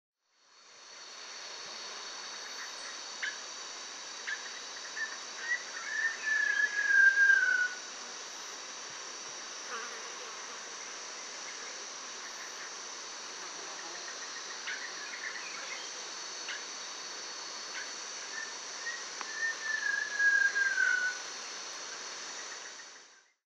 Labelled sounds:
Red-tailed Bristlebill (Bleda syndactylus)